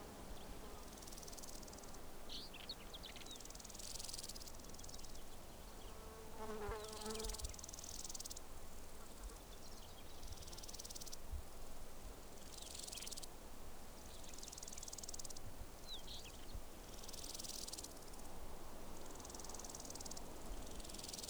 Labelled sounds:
Northern Wheatear (Oenanthe oenanthe)
- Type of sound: song